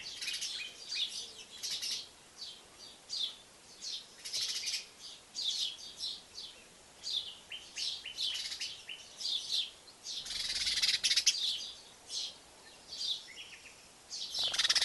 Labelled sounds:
House Sparrow (Passer domesticus)